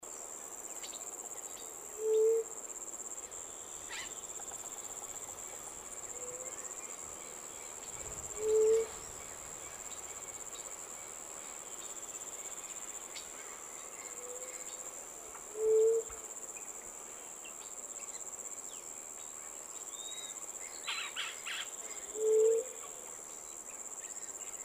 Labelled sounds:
White-tipped Dove (Leptotila verreauxi)
- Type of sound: song
- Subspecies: brasiliensis
- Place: Sinnamary, Cayenne, French Guiana
- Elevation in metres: 10
- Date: 2015-01-11 07:00